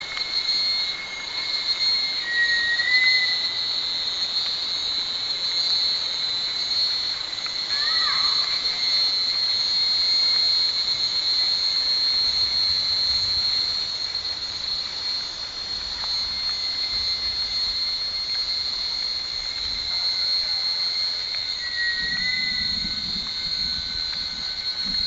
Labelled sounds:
Little Tinamou (Crypturellus soui)
- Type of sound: song
- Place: Puerto Ajacucho, Venezuela
- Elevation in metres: 160
- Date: 2011-03-22 20:00